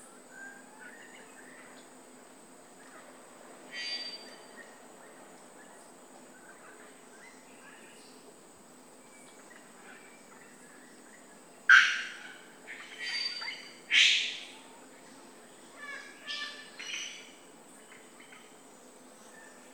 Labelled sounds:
Three-wattled Bellbird (Procnias tricarunculatus)
- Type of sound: call